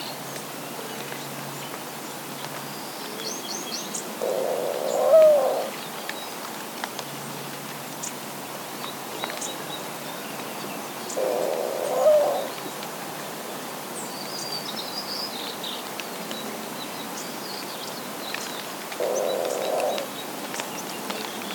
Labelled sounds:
Mourning Dove (Zenaida macroura)
- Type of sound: call